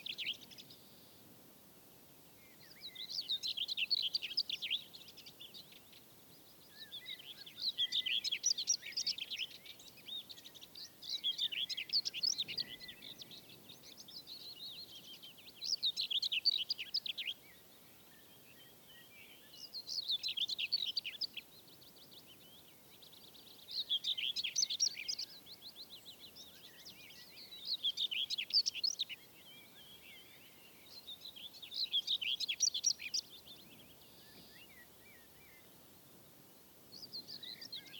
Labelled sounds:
Common Whitethroat (Curruca communis)
- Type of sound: song